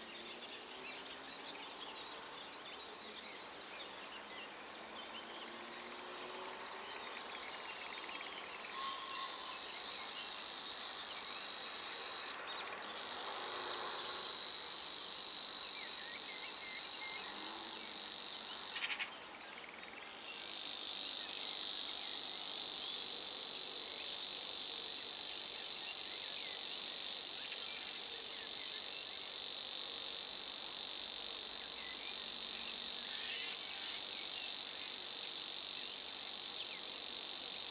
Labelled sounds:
Savi's Warbler (Locustella luscinioides)